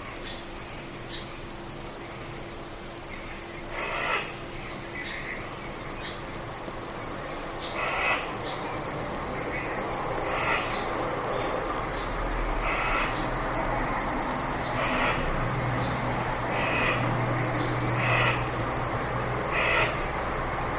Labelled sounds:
Masked Shining Parrot (Prosopeia personata)
- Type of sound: call